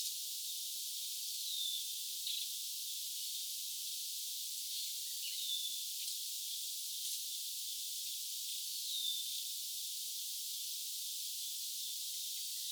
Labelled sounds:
Spot-throat (Modulatrix stictigula)
- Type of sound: call